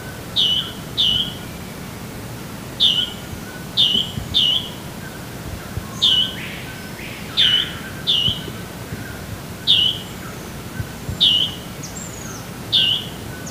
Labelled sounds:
Rose-breasted Chat (Granatellus pelzelni)
- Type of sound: call